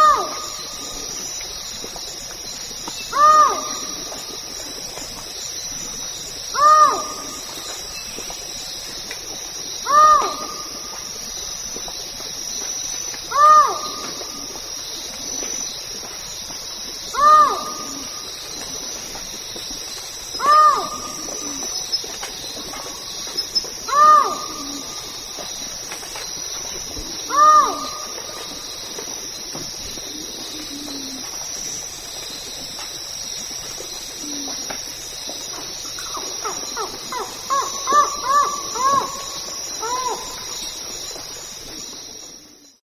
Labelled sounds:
Collared Forest Falcon (Micrastur semitorquatus)